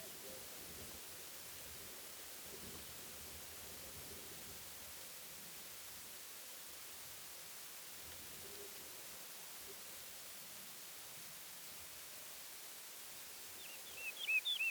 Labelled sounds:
Common Rock Thrush (Monticola saxatilis)